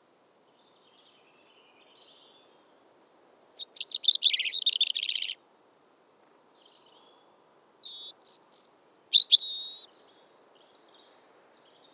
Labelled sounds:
European Robin (Erithacus rubecula)
- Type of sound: song